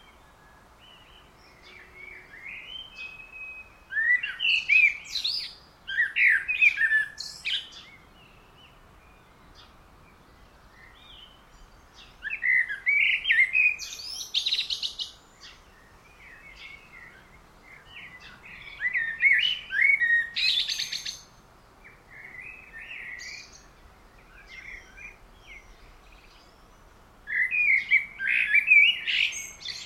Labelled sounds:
Common Blackbird (Turdus merula)
- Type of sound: song